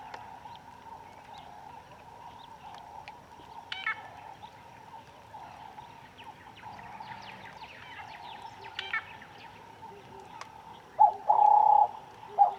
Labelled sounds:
Ring-necked Dove (Streptopelia capicola)
- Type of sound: song